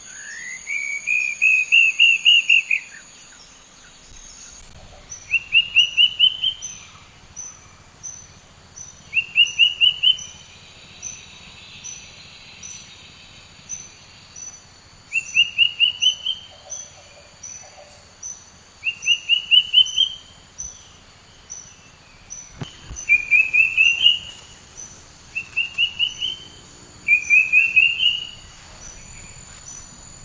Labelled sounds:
Square-tailed Drongo-Cuckoo (Surniculus lugubris)
- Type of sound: song